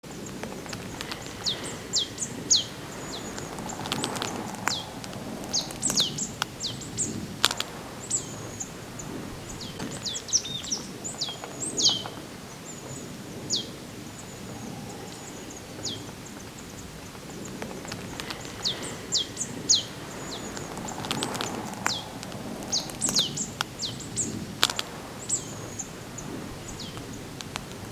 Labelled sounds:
Marsh Tit (Poecile palustris)
- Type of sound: call
- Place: Zvenigovskiy rayon, Respublika Mariy El, Russian Federation
- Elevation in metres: 80
- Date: 2015-03-15 08:30